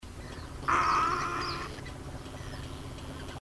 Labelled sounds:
Western Reef Heron (Egretta gularis)
- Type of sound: flight call
- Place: Jamnagar, Gujarat, India
- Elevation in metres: 0
- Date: 2013-02-14 10:30